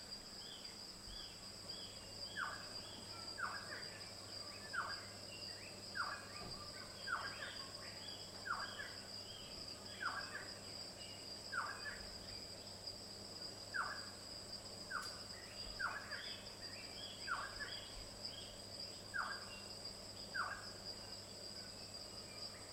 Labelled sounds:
Hornbill Friarbird (Philemon yorki)
- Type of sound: dawn song